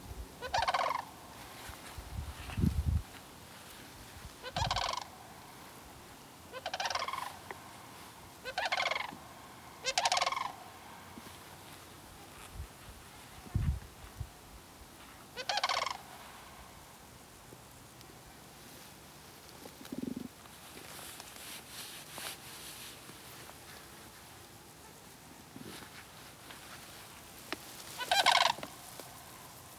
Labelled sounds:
Sandhill Crane (Antigone canadensis)
- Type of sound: call
- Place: Fletcher's ranch, Canada
- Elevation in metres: 750
- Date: 2022-08-27 10:00